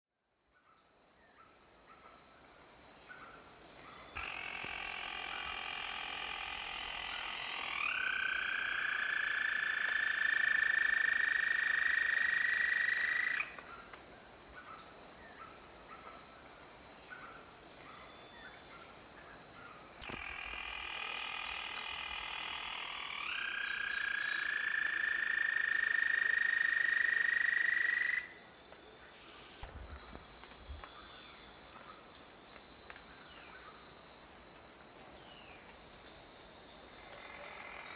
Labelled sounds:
Cinnamon-rumped Foliage-gleaner (Philydor pyrrhodes)
- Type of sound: song
- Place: Madre Selva, Loreto, Peru
- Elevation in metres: 100